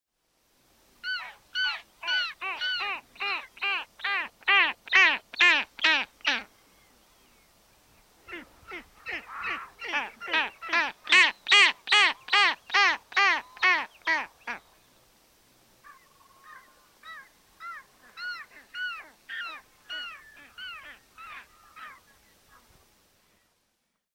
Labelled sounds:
Chilean Skua (Stercorarius chilensis)
- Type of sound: call
- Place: Isla Martillo (Estancia Harberton), provincia Tierra del Fuego, Argentina
- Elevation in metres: 3
- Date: 2008-01-31